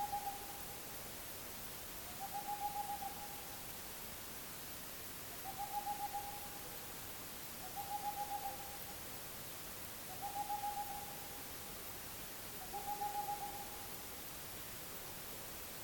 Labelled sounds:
Boreal Owl (Aegolius funereus)
- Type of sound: song